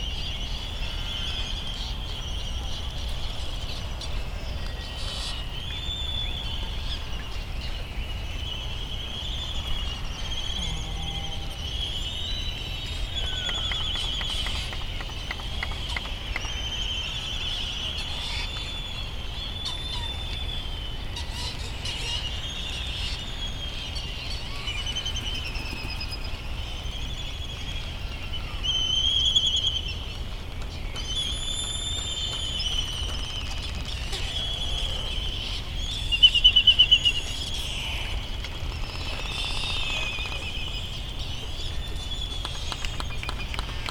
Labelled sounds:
Laysan Albatross (Phoebastria immutabilis)